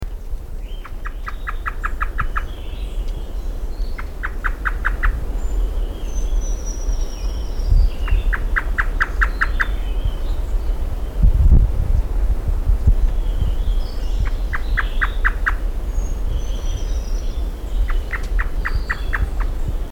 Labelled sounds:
Blackish Tapaculo (Scytalopus latrans)
- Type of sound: song
- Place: Yanayacu, Cosanga, Ecuador
- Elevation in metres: 2100
- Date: 2005-02-26